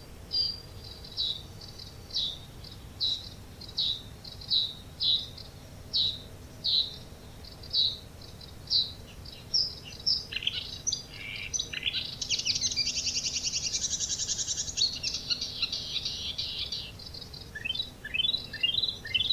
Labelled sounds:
Marsh Warbler (Acrocephalus palustris)
- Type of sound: song